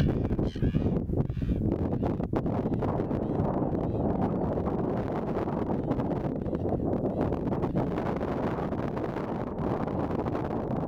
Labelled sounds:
Grey-headed Gull (Chroicocephalus cirrocephalus)
- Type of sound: call